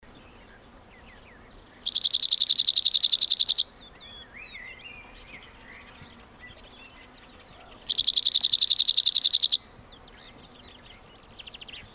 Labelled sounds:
Cirl Bunting (Emberiza cirlus)
- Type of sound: song
- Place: Lesbos (near Skala Eresou), North Aegean Region, Decentralized Administration of the Aegean, Greece
- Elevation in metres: 0
- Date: 2007-05-07 15:05
- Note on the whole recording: Recorded with Sound Devices 702 and Senheisser ME67 Level normalized to -3dB only